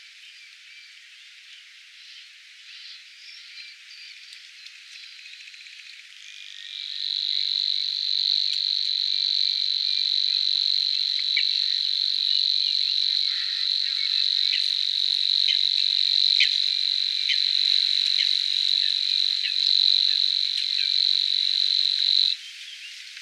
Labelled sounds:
Savi's Warbler (Locustella luscinioides)
- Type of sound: song